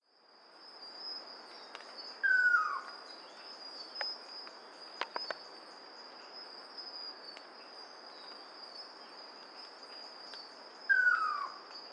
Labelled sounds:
Red-breasted Coua (Coua serriana)
- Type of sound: call
- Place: Sambava, Antsiranana, Madagascar
- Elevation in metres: 750
- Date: 2012-12-04 16:00